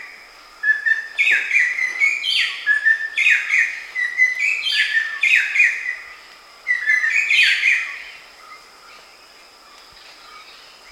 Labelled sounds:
Sri Lanka Spurfowl (Galloperdix bicalcarata)
- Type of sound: song
- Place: Thurusevana Road, Ratnapura, Sabaragamuwa Province, Sri Lanka
- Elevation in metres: 320
- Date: 2016-12-03 07:00